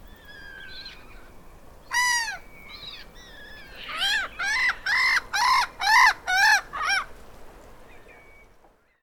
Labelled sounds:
Black-headed Gull (Chroicocephalus ridibundus)
- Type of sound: call
- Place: La Faute-sur-Mer, Vendée, Pays de la Loire, France
- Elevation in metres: 0
- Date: 2021-08-18 21:00